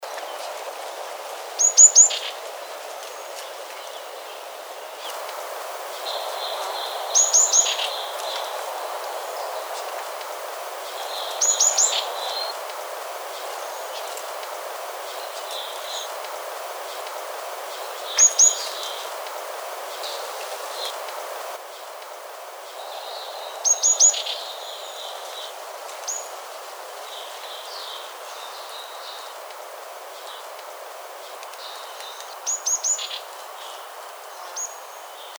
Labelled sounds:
Green-backed Tit (Parus monticolus)
- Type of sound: song
- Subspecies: legendrei
- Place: east of Ho Tuyen Lam Lake, Dalat Plateau, Lam Ha District, Lâm Đồng, Vietnam
- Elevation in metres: 1500
- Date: 2014-03-04 14:23
- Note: Two cuts joined together of the same individual